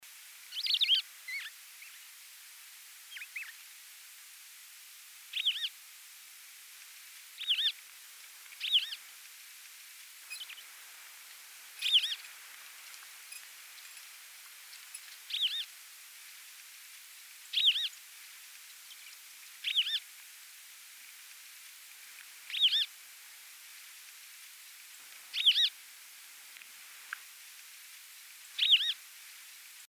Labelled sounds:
White-throated Canary (Crithagra albogularis)
- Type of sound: song
- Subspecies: albogularis
- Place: W of Brandvlei on R357 (approx location), Hantam Municipality, Namakwa, Northern Cape, South Africa
- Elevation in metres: 950
- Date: 2019-10-24 09:39